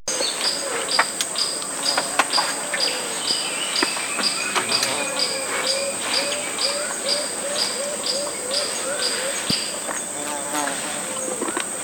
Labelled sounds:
Lowland Peltops (Peltops blainvillii)
- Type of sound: call
- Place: Nymbokrang, Indonesia
- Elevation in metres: 49
- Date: 2019-08-20 16:01